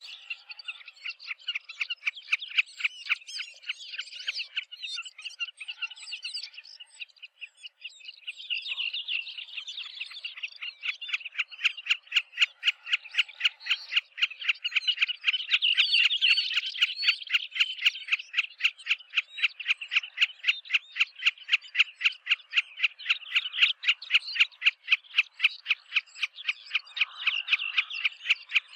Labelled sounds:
Common Snipe (Gallinago gallinago)
- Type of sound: song
- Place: Húsavík, Northeast, Iceland
- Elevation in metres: 20
- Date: 2016-05-06 10:30